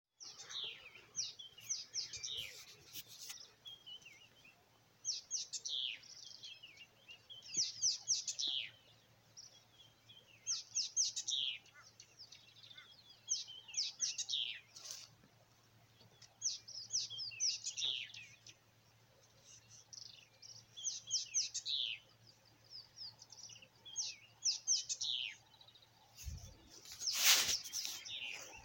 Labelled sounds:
Rattling Cisticola (Cisticola chiniana)
- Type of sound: call, song
- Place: Oliver's camp, Tarangire NP, Tanzania
- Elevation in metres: 1100
- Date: 2019-02-05